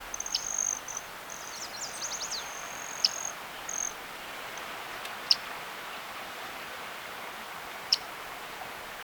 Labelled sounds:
Broad-tailed Hummingbird (Selasphorus platycercus)
- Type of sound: wing trill
- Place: Sage Creek campground, Pryor Mountains, Carbon County, Montana, United States
- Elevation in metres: 1700
- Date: 2017-05-19 10:47